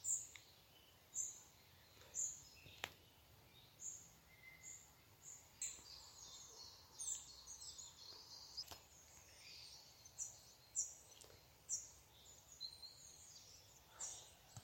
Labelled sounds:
Spotted Flycatcher (Muscicapa striata)
- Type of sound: call
- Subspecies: striata
- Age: adult
- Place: Gmina Chrzanów (near Płaza), Powiat chrzanowski, Małopolskie, Poland
- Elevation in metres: 360
- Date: 2021-05-23 12:30